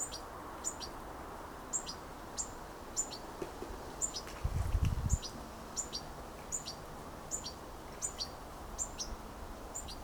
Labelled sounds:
European Goldfinch (Carduelis carduelis)